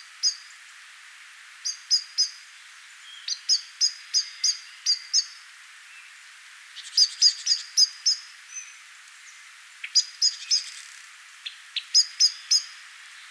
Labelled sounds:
Common Blackbird (Turdus merula)